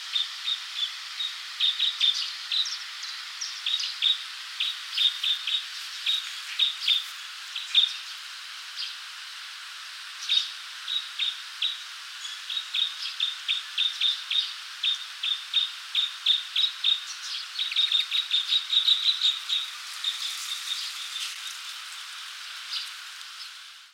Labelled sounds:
Red Crossbill (Loxia curvirostra)
- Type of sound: call